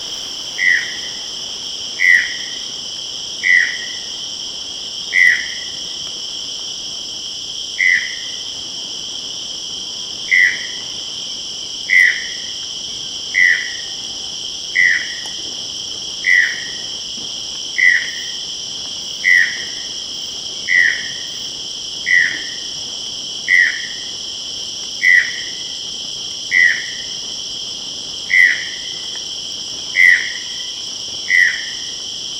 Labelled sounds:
Channel-billed Toucan (Ramphastos vitellinus)
- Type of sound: song
- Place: Porto Grande, Porto Grande, Amapá, Brazil
- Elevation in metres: 90
- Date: 2016-03-19 08:00